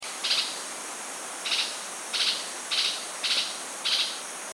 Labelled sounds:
Chestnut-backed Antbird (Poliocrania exsul)
- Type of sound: call
- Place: Las Esquinas Rainforest Lodge, Puntarenas, Costa Rica
- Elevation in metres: 260
- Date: 2012-08-14 14:00